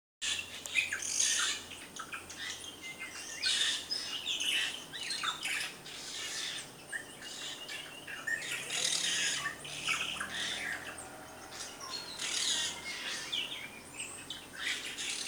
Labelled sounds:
Hair-crested Drongo (Dicrurus hottentottus)
- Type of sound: song
- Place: Kecamatan Nuha, Kabupaten Luwu Timur, Sulawesi Selatan, Indonesia
- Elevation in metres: 480
- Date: 2015-01-22 07:00
- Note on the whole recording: at least 6 birds singing together, playing around. weather is cloudy, air is cool. regular visitors in my backyard but first time record it. usually accompanied by yellow-billed malkoha and lesser coucal. recording not modified